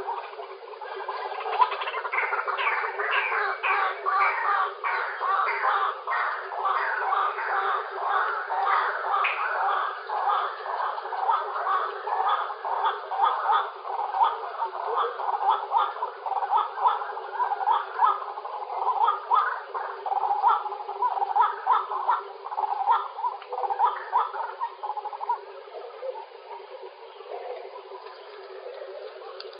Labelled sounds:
White-breasted Waterhen (Amaurornis phoenicurus)